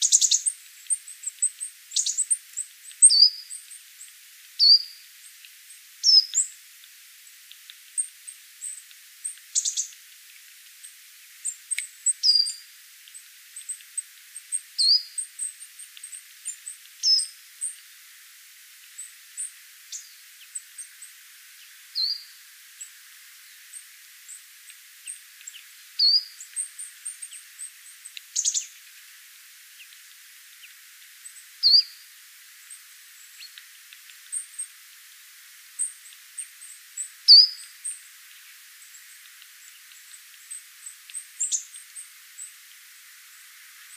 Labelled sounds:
Coal Tit (Periparus ater)
- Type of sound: call